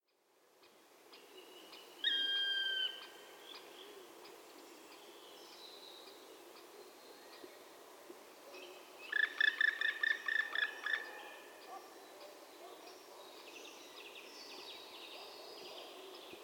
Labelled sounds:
Black Woodpecker (Dryocopus martius)
- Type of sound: call, flight call
- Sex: male
- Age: adult
- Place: Arrondissement d'Aubusson (near Gentioux-Pigerolles), Creuse, Nouvelle-Aquitaine, France
- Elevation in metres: 800
- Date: 2023-03-21 19:33